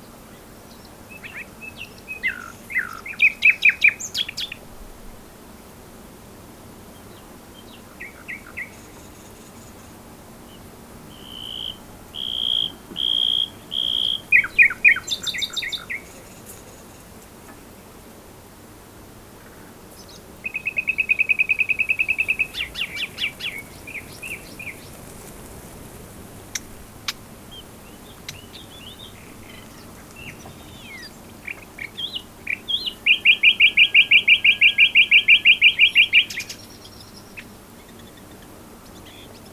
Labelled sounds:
Common Nightingale (Luscinia megarhynchos)
- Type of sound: song